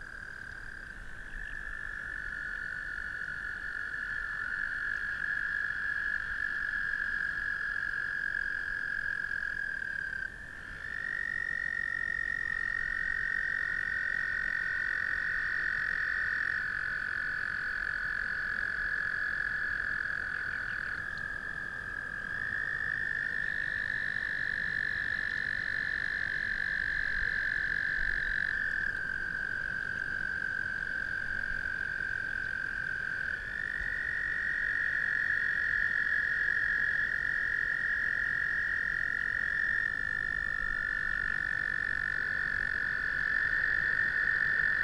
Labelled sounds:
American Toad (Anaxyrus americanus)
- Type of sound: advertisement call